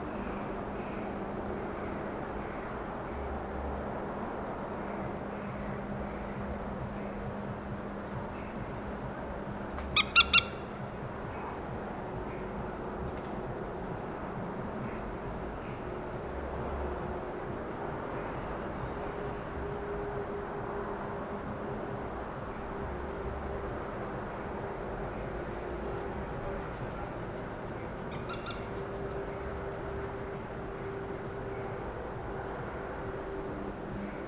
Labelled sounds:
Common Moorhen (Gallinula chloropus)
- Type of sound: nocturnal flight call